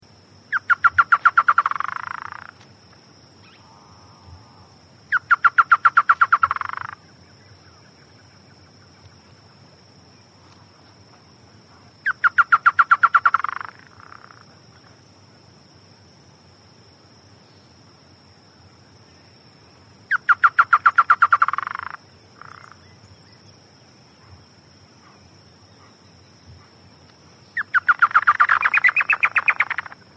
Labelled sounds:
Chotoy Spinetail (Schoeniophylax phryganophilus)
- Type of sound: song
- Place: General location in Beni department, Beni, Bolivia
- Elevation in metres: 125
- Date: 1998-06-20 7:23